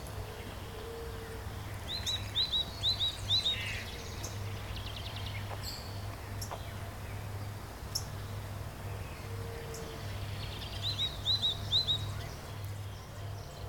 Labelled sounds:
Masked Gnatcatcher (Polioptila dumicola)
- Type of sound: song
- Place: Victoria, Entre Ríos, Argentina
- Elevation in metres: 10
- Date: 2021-11-07 11:00
- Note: Vocalizando en un monte exclusivo de Salix humboltiana y de Tessaria integrifolia Vocalizing in a homogeneous forest of Salix humboltiana and Tessaria integrifolia